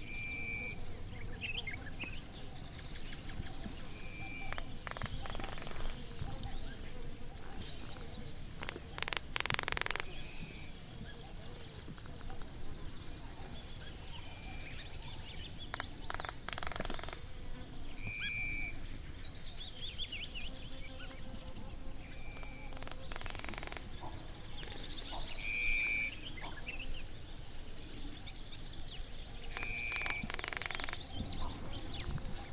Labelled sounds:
Flappet Lark (Mirafra rufocinnamomea)
- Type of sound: wingnoise